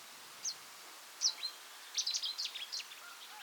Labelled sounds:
Cetti's Warbler (Cettia cetti)
- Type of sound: song
- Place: Arrondissement de Cherbourg (near Vicq-sur-Mer), Manche, Normandy, France
- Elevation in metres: 0
- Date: 2022-10-17 14:30